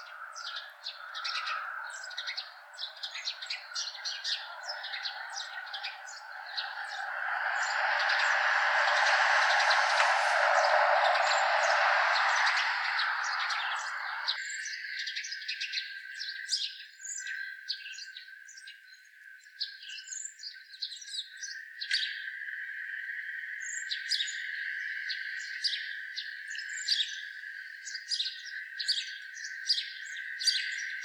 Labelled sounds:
Eurasian Tree Sparrow (Passer montanus)
- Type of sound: song